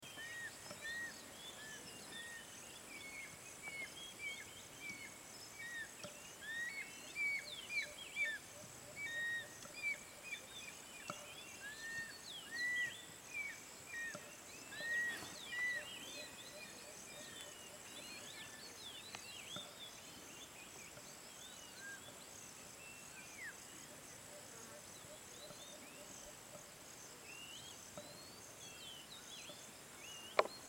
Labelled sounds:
Changeable Hawk-Eagle (Nisaetus cirrhatus)
- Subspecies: limnaeetus
- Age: adult
- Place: Paluan, Occidental Mindoro, MIMAROPA, Philippines
- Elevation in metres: 500
- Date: 2016-06-22 17:00
- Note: Lowland forest edge bordering mixed agroforestry area. Dark morph plumage